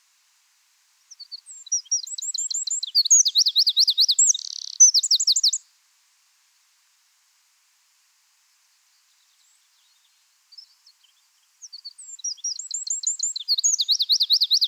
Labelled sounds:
Eurasian Wren (Troglodytes troglodytes)
- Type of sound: song